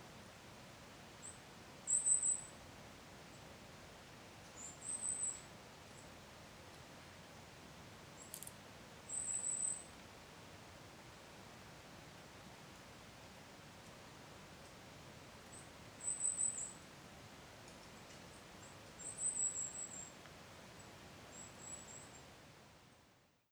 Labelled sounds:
Goldcrest (Regulus regulus)
- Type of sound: call